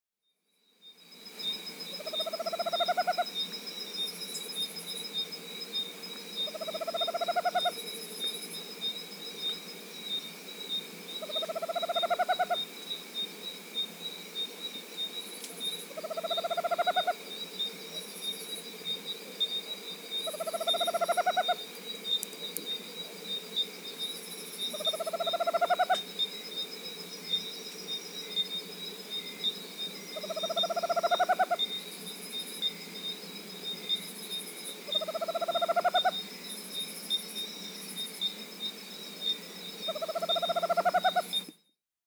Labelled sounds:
Tropical Screech Owl (Megascops choliba)
- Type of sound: song
- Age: adult
- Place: Poções, Bahia, Brazil
- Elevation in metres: 850
- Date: 2020-10-07 21:17